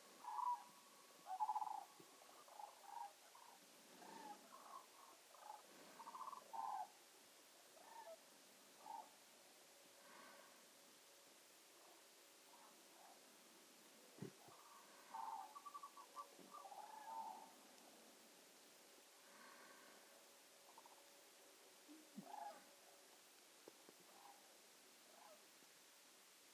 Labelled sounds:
Sandhill Crane (Antigone canadensis)
- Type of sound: call